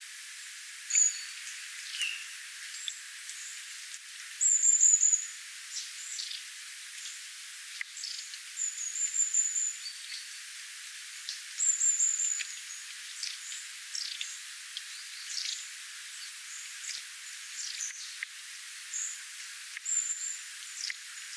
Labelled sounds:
Long-tailed Tit (Aegithalos caudatus)
- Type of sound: alarm call, call
- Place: Siebentischwald, Augsburg, Bavarian Swabia, Bavaria, Germany
- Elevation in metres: 500
- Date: 2014-10-25 09:00